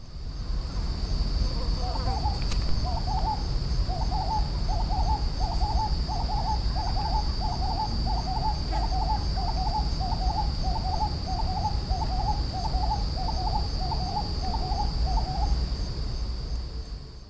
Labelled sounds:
Vinaceous Dove (Streptopelia vinacea)
- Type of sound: song
- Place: Forêt de Bängr-Weoogo, Ouagadougou, Burkina Faso
- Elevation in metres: 300
- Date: 2013-03-17 10:20